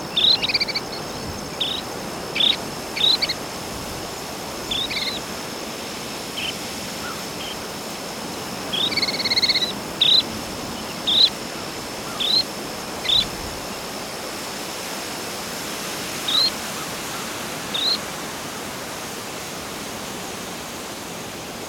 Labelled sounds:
Least Sandpiper (Calidris minutilla)
- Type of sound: call